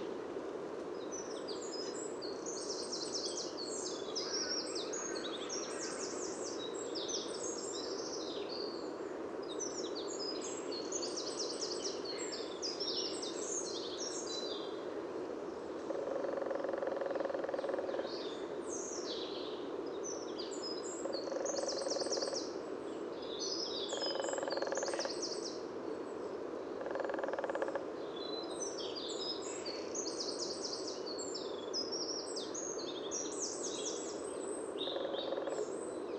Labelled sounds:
European Green Woodpecker (Picus viridis)
- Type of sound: drumming